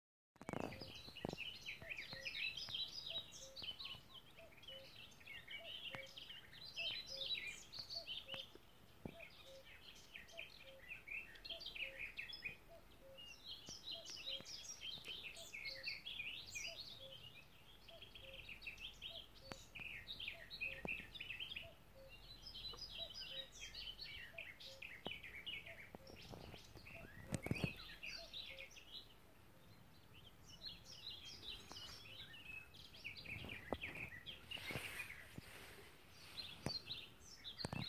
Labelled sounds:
Garden Warbler (Sylvia borin)
- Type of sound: song
- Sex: male
- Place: Peine (near Edemissen), Niedersachsen, Germany
- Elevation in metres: 50
- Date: 2019-06-05 08:15